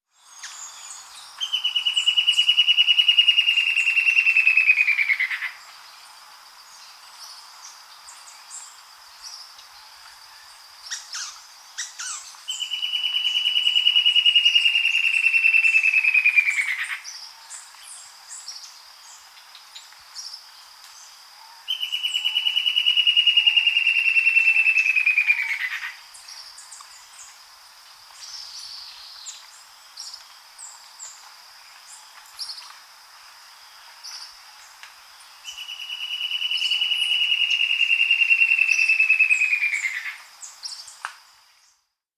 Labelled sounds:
White-browed Antbird (Myrmoborus leucophrys)
- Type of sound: song
- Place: Abra Patricia road, San Martín, Peru
- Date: 2007-12-30 16:45
- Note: ID certainty 100%. (Archiv. tape 523 side A track 229 seq. A)